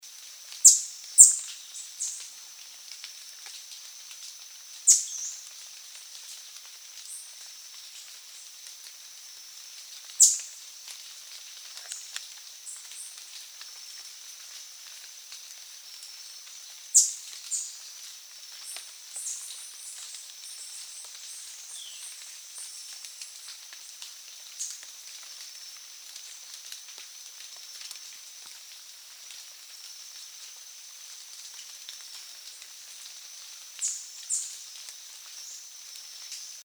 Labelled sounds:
Yellow-green Tanager (Bangsia flavovirens)
- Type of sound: call
- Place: End of the Milpe road, Pichincha, Ecuador
- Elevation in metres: 750
- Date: 2002-12-15 10:00